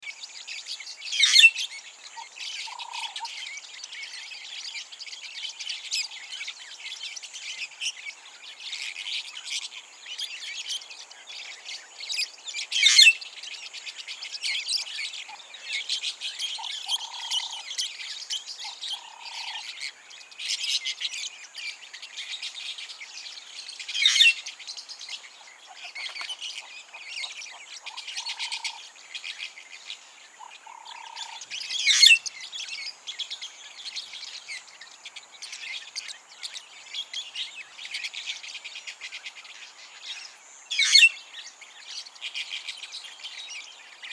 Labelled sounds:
White-headed Buffalo Weaver (Dinemellia dinemelli)
- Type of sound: call
- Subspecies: boehmi
- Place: Tarangire National Park, Tanzania
- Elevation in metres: 1200
- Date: 2017-10-30 12:20